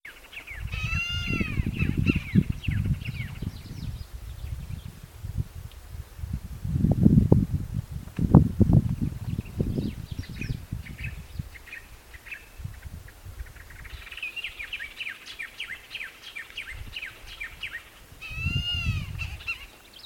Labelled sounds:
White-tailed Hawk (Geranoaetus albicaudatus)
- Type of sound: flight call
- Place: Alto Araguaia, Mato Grosso, Brazil
- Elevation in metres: 650
- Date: 2013-08-20 11:00